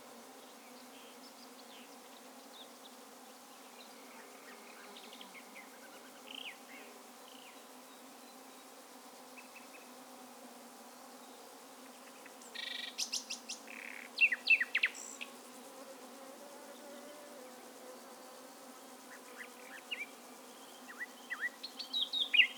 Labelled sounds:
Common Nightingale (Luscinia megarhynchos)
- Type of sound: song